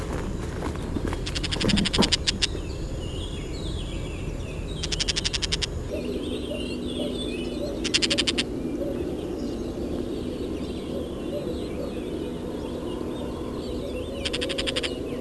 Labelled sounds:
Woodchat Shrike (Lanius senator)
- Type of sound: call
- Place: Località Poderone, Magliano in Toscana, Grosseto, Italy
- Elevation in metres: 130
- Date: 2008-06-30
- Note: One shrike pair is perched on the top of a big oak. They carry food for the nestlings